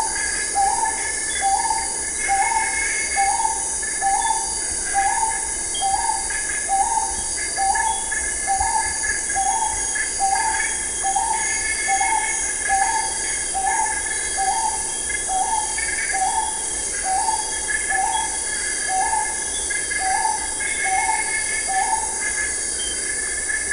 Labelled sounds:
Marbled Wood Quail (Odontophorus gujanensis)
- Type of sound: song